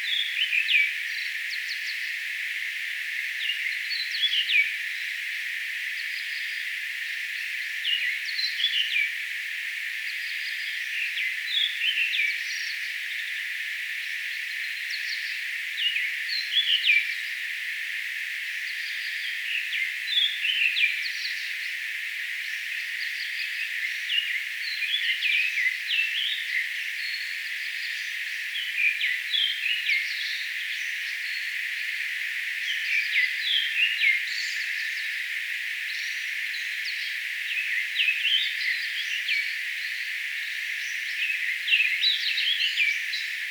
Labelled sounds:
Abyssinian Thrush (Turdus abyssinicus)
- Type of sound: song